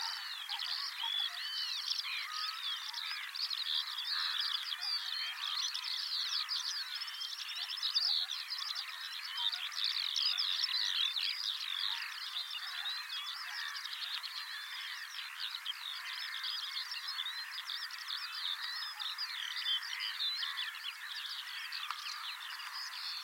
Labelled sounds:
Eurasian Skylark (Alauda arvensis)
- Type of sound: song
- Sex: male
- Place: Haeska, Matsalu National Park, Estonia
- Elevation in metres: 0
- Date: 2016-04-17 05:49